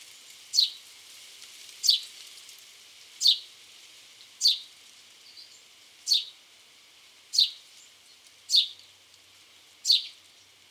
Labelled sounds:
House Sparrow (Passer domesticus)
- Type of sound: call